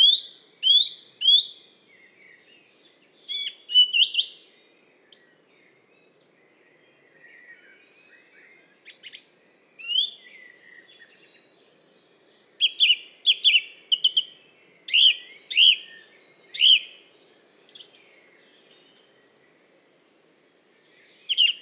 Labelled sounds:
Song Thrush (Turdus philomelos)
- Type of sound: song